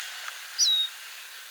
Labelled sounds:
Lesser Goldfinch (Spinus psaltria)
- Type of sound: song
- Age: juvenile
- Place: Tláhuac (near Ciudad de México), Ciudad de México, Mexico
- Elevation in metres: 2200
- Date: 2020-07-13 07:30